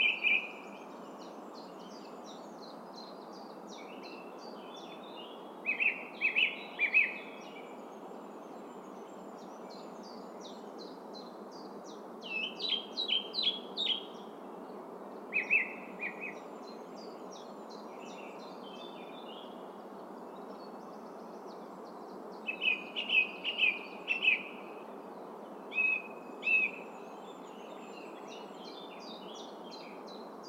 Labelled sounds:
Song Thrush (Turdus philomelos)
- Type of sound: song